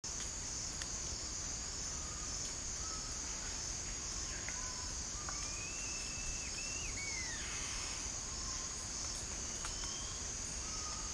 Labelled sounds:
Hairy-crested Antbird (Rhegmatorhina melanosticta)
- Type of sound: song
- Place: Centro de Investigación y Conservación de Río Los Amigos (CICRA), Peru
- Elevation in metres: 260
- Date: 2018-07-26 08:30